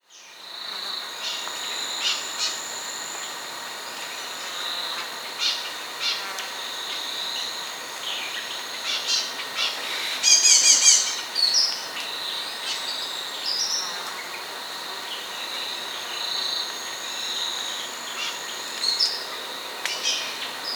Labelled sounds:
White-bellied Erpornis (Erpornis zantholeuca)
- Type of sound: call, song
- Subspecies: tyrannulus
- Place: Phu Chi Dao, Wiang Kaen District, Chiang Rai, Thailand
- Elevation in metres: 1450
- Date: 2023-09-03 16:19